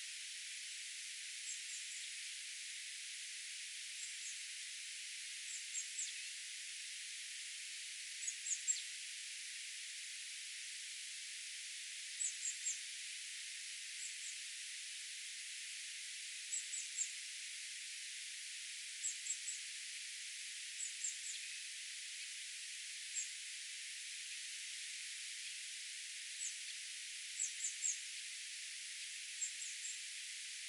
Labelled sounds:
Marsh Tit (Poecile palustris)
- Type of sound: call